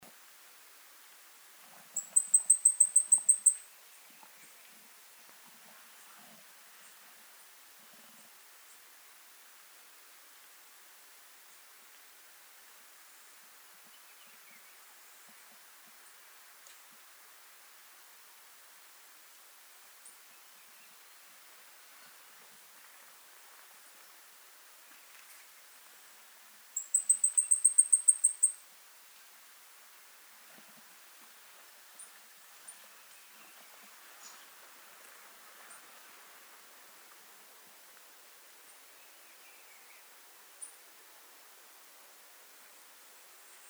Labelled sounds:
Green-and-black Fruiteater (Pipreola riefferii)
- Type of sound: call, song
- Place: Reserva Rio Blanco, Aguas de Manizales, Manizales, Colombia
- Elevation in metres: 2200
- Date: 2017-02-03 10:18